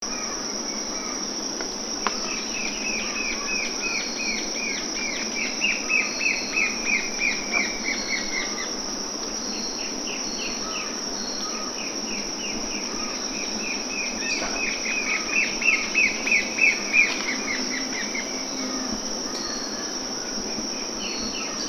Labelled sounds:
Silvery-flanked Antwren (Myrmotherula luctuosa)
- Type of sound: song
- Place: Taquara - Belmonte, Bahia, Brazil
- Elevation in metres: 220
- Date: 2014-05-29 06:30